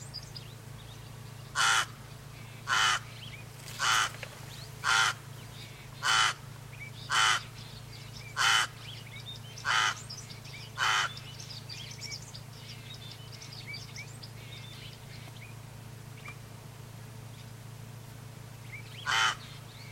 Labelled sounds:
Pied Crow (Corvus albus)
- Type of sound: call
- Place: Aberdeen Plain, Western District, Eastern Cape, South Africa
- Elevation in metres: 200
- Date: 2019-05-10 13:30